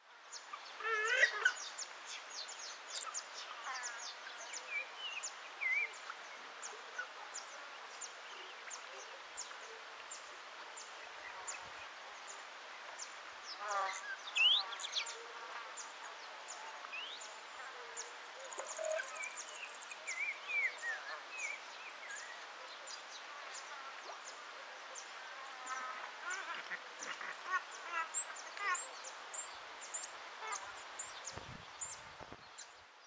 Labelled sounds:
African Swamphen (Porphyrio madagascariensis)
- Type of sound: call
- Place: Les Trois Marigots, Saint-Louis, Senegal
- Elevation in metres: 0
- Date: 2018-10-03 15:00
- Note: A few calls by one or two birds